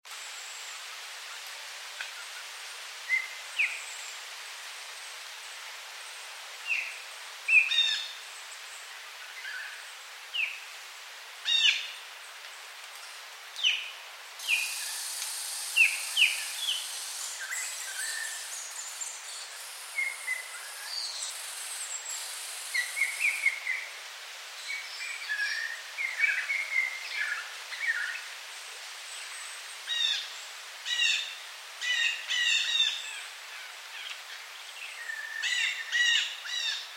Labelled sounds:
Blue Jay (Cyanocitta cristata)
- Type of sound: call
- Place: Searsport, ME, United States
- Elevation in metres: 10
- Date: 2009-09-06 07:30